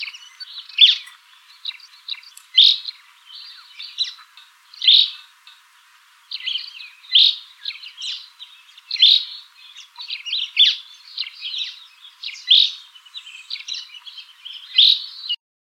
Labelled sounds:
Cape Sparrow (Passer melanurus)
- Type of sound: call
- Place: Emthanjeni Local Municipality, Bo-Karoo, Northern Cape, South Africa
- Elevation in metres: 1300
- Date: 2020-10-16 06:30
- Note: Calling near homestead on Karoo farm